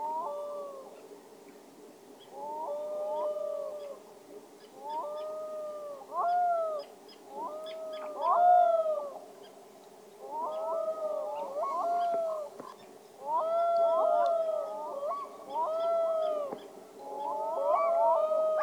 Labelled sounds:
Black-throated Loon (Gavia arctica)